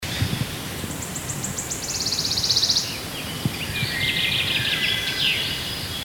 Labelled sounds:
Wood Warbler (Phylloscopus sibilatrix)
- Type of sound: song
- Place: Gurre Sø, Denmark
- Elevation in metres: 10
- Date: 1982-05-24
- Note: Tape ref. 1A 451-453